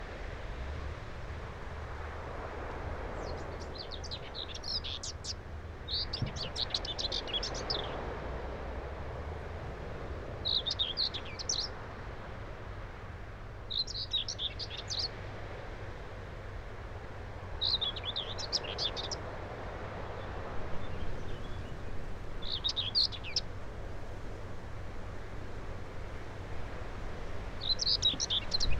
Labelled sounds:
Common Whitethroat (Curruca communis)
- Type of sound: imitation, song
- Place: Courtown, Wexford, County Wexford, Ireland
- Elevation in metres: 10
- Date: 2022-05-25 08:30